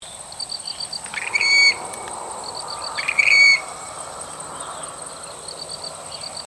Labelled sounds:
Clark's Grebe (Aechmophorus clarkii)
- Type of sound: song
- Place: Pahranagat National Wildlife Refuge, Lincoln County, Nevada, United States
- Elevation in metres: 1000
- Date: 2018-05-23 09:30
- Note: About 150ft away on lake near edge of marsh